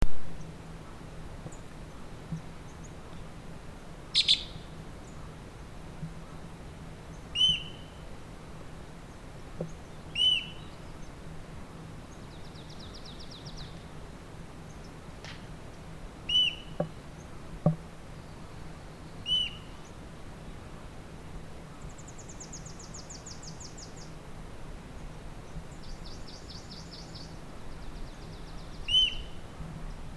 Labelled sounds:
Yellow-billed Blue Magpie (Urocissa flavirostris)
- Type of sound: call
- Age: adult
- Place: Kanpetlet (near Nghka), Mindat, Chin State, Myanmar
- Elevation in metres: 2700
- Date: 2017-01-27 06:30